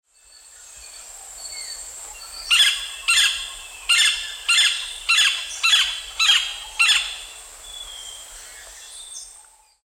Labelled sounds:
Black-cheeked Woodpecker (Melanerpes pucherani)
- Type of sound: call
- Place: Esmeraldas: Chispero, Río Cayapas, Ecuador
- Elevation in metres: 50